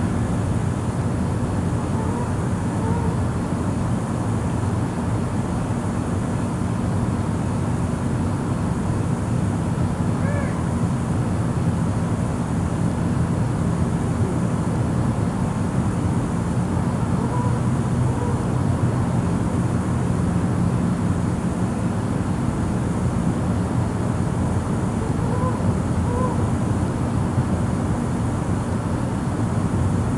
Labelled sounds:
Great Horned Owl (Bubo virginianus)
- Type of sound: nocturnal flight call